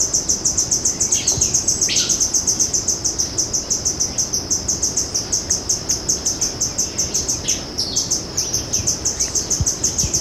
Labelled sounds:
Rufous-tailed Hummingbird (Amazilia tzacatl)
- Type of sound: call